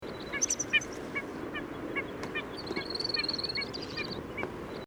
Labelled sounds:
Blackish Cinclodes (Cinclodes antarcticus)
- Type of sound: song
- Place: Sealion island, Falkland Islands, United Kingdom
- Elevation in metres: -10
- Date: 2013-11-29 13:00
- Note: song starting short before 0.03